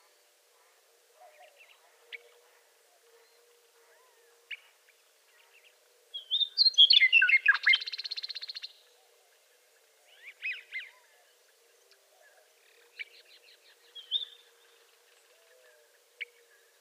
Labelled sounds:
Western Meadowlark (Sturnella neglecta)